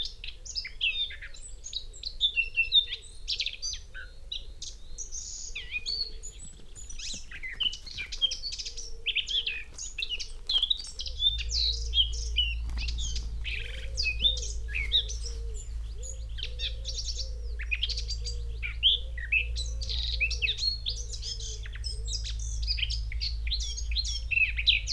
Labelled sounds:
Eurasian Blackcap (Sylvia atricapilla)
- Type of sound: song